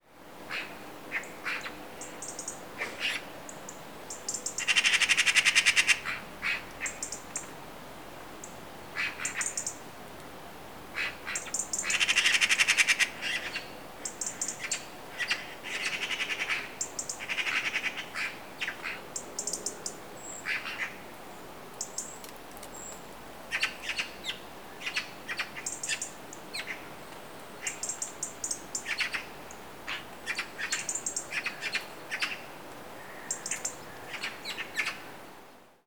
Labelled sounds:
Eurasian Magpie (Pica pica)
- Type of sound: alarm call, call
- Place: Gemeinde Schlins (near Schlins), Feldkirch, Vorarlberg, Austria
- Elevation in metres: 550
- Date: 2021-12-13 11:15
- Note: ZOOM H4n Pro (+ Windshield) hidden on the ground next to compost heap, in our garden, edge of forest recording not modified